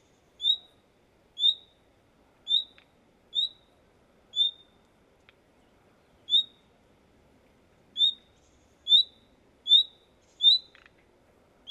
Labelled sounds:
Common Nightingale (Luscinia megarhynchos)
- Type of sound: call